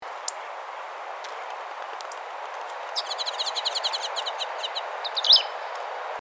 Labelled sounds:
Wedge-tailed Grass Finch (Emberizoides herbicola)
- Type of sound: call
- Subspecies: sphenurus
- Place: Rio Kukenan camp on the way to Cerro Roraima, Bolivar, Venezuela
- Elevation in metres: 1600
- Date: 2008-07-06 05:50
- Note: calls from a bird as the other member of the pair flew into the same bush; song of male audible at end of cut